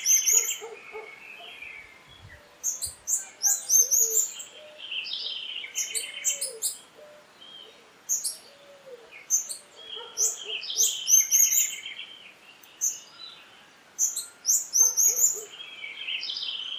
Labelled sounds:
Crowned Slaty Flycatcher (Griseotyrannus aurantioatrocristatus)
- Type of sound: song